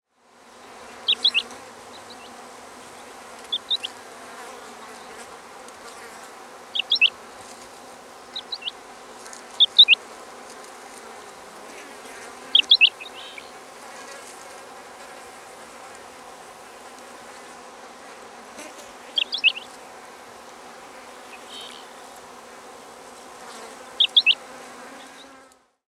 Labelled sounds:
Stubble Quail (Coturnix pectoralis)
- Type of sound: song
- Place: 'Chat Alley', Euabalong, New South Wales, Australia
- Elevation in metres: 160
- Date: 2021-10-06 13:30